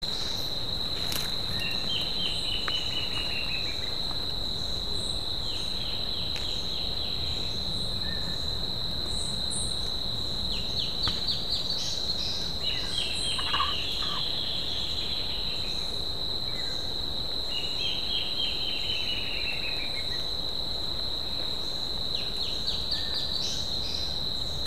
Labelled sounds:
East Andean Antbird (Drymophila caudata)
- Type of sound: song
- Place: San Vicente de Chucurí, Santander, Colombia
- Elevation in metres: 1800
- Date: 2017-11-19 06:00
- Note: song wanted is at sec 00:10 and again at the end of the recording. series of notes end with two scratchy notes. recorded in a cloudforest with dense undergrowth